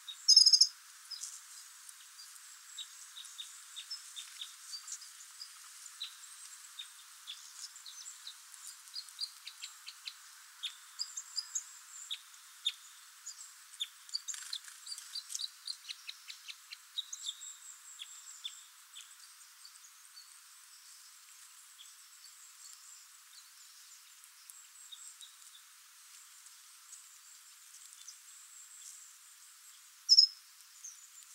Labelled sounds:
Dunnock (Prunella modularis)
- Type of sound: call